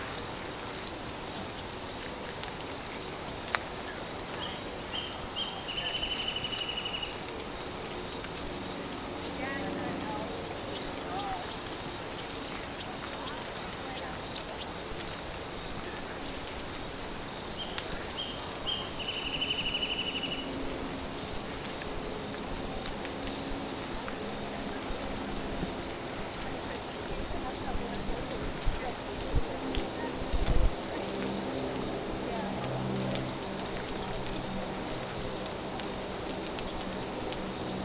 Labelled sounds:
American Bushtit (Psaltriparus minimus)
- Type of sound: call
- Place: Bailey Canyon Park, Sierra Madre, Los Angeles County, California, United States
- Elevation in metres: 360
- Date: 2018-11-22 11:13
- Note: Sounds from a flock of bushtits moving through chaparral. Some were as close as 5 meters. Equipment: Sony PCM-M10 recorder and a Sennheiser MKE-400 microphone. Edits: trimmed and normalized to -3 dB. Human voices are also audible